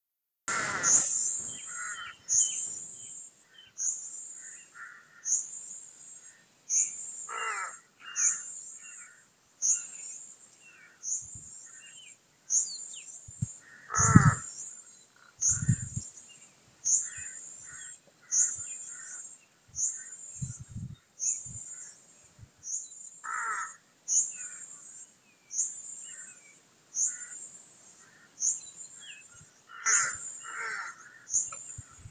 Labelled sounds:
Large-billed Crow (Corvus macrorhynchos)
- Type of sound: call
- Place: Ayubia National Park, Rawalpindi District, Khyber Pakhtunkhwa, Pakistan
- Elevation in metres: 2700
- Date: 2013-07-25 09:30